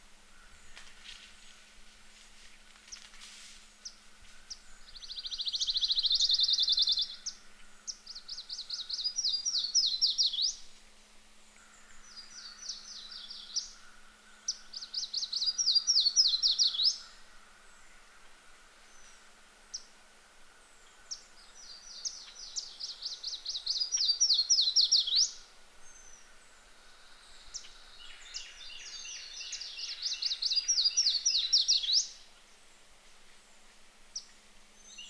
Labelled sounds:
Yellow-throated Warbler (Setophaga dominica)